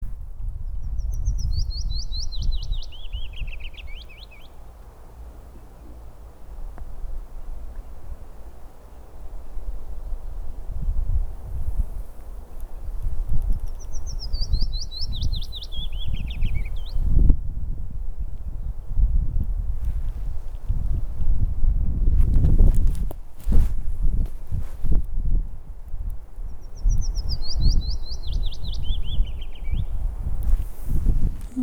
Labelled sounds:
Willow Warbler (Phylloscopus trochilus)
- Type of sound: song
- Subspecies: yakutensis
- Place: Noyabrsk, Gorod Noyabr'sk, Yamalo-Nenetskiy, Russian Federation
- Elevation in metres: 90
- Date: 2018-06-04 11:30